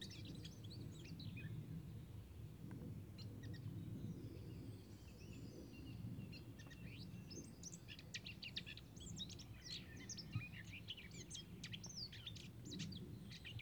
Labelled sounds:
Eurasian Blackcap (Sylvia atricapilla)